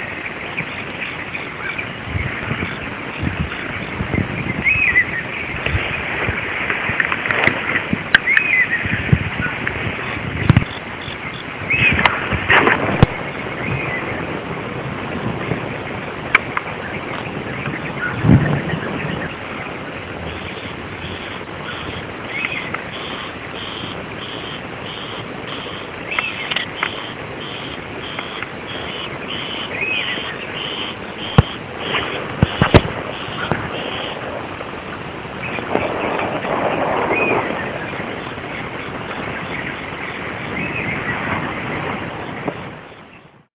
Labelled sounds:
Crested Serpent Eagle (Spilornis cheela)
- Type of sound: song